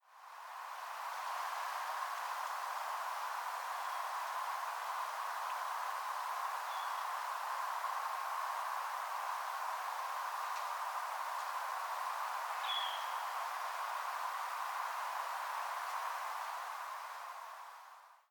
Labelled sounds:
Dunlin (Calidris alpina)
- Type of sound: nocturnal flight call
- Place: Stockholm, Stockholm Municipality, Stockholms län, Sweden
- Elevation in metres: 40
- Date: 2020-09-19 00:30